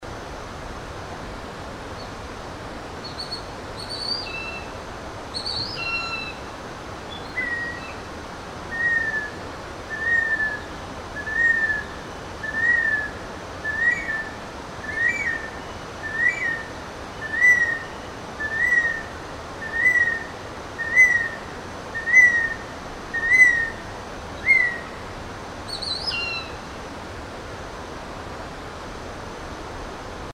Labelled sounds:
Grey Hawk (Buteo plagiatus)
- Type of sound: song
- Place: Copan Ruinas, Copan, Honduras
- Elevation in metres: 700
- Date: 2014-10-17 09:30
- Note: Aves en Jaulas en Centro de Aves en Copán, Honduras